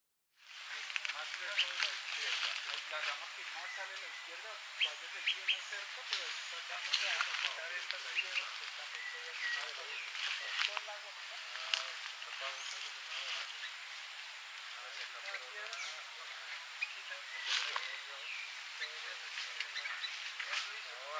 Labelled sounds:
Yellow Tyrannulet (Capsiempis flaveola)
- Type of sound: call
- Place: El Totumo, Spa ambiental los Alpes, Ibagué, Tolima, Colombia
- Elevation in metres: 950
- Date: 2017-04-20 14:30
- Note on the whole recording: Dos individuos observados a una altura de 1.50 y 3.0 metros entre arbustos, en área de jardines. Grabación hecha en el marco del Proyecto "Estudio técnico y participativo de la biodiversidad aviar del municipio de Ibagué – Tolima, como estrategia para la consolidación del ecoturismo de aves, la conservación de sus hábitats y el desarrollo de procesos de educación ambiental" Universidad de Ibagué - Rednatur - Colciencias